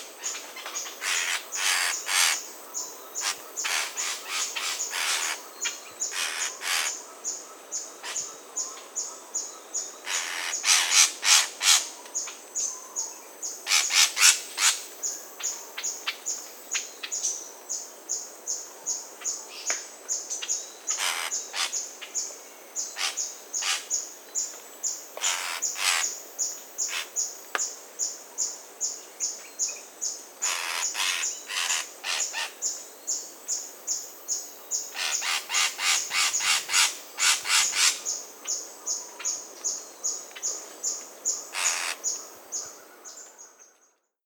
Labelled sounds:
Red-throated Ant Tanager (Habia fuscicauda)
- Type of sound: call
- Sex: female
- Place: Achiote, Colón, Panama
- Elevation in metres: 10
- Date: 2019-02-11 08:00